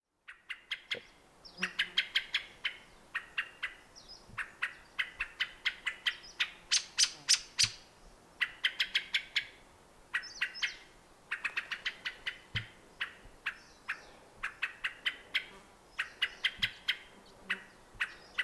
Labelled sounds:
Red-throated Thrush (Turdus ruficollis)
- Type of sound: alarm call, call
- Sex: female
- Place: Bat-Ulzii, Övörkhangai, Mongolia
- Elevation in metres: 2500
- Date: 2019-07-18 14:30
- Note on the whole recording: Calls from female in good larch forest with nest nearby; male also seen. Also Hume's Warbler